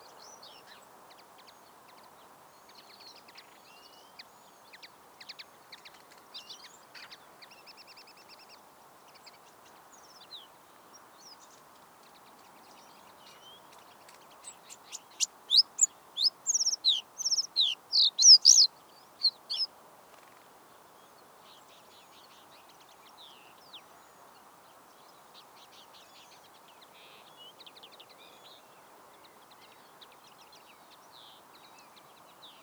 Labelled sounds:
European Stonechat (Saxicola rubicola)